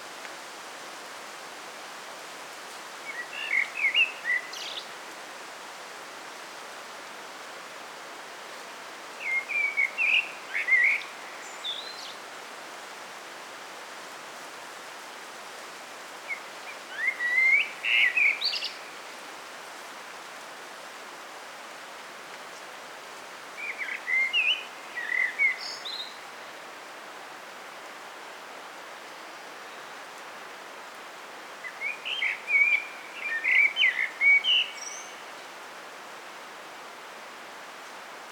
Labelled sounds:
Common Blackbird (Turdus merula)
- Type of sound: song